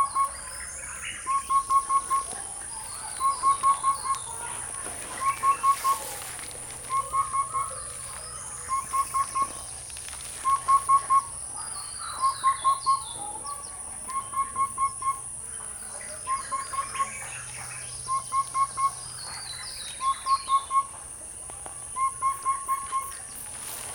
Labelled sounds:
White-spotted Flufftail (Sarothrura pulchra)